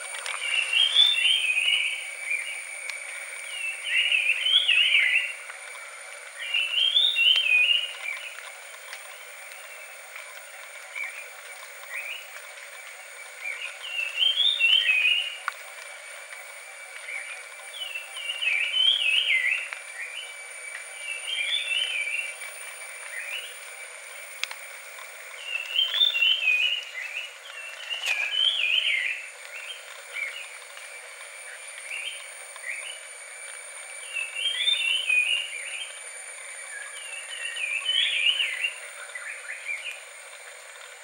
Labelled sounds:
Brown-cheeked Fulvetta (Alcippe poioicephala)
- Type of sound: call